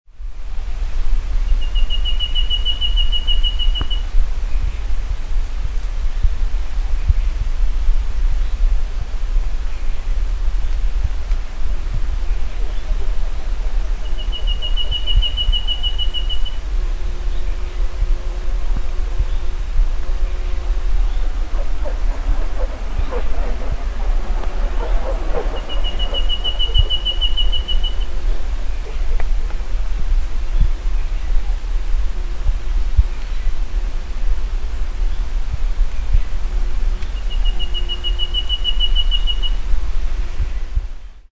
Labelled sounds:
Rufous-breasted Antpitta (Grallaricula leymebambae)
- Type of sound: song
- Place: Paty Trail, Carpish Mountains, Huanuco, Peru
- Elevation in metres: 2400
- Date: 2010-07-15 08:55
- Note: Not seen. Pigeon in BG is wing noise